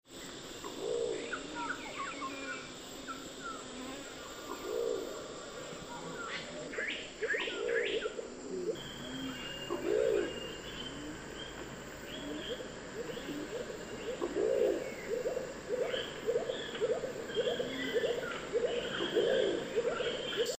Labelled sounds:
Geelvink Imperial Pigeon (Ducula geelvinkiana)
- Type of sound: song
- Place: Biak Island, Papua, Indonesia
- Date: 2009-08-08